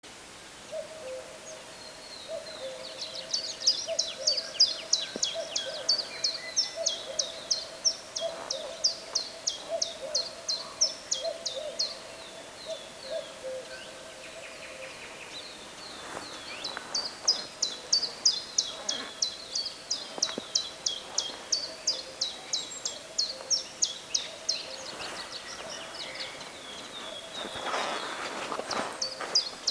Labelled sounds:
Common Chiffchaff (Phylloscopus collybita)
- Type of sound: song
- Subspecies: abietinus
- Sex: male
- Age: adult
- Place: Malyi Ermuchash, Kilemarskiy Rayon, Mari El Republic, Russian Federation
- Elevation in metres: 90
- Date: 2023-06-26 05:00